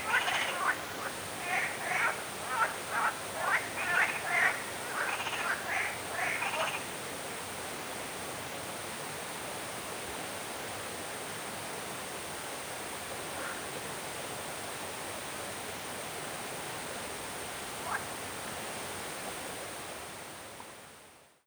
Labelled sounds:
Levante water frog (Pelophylax bedriagae)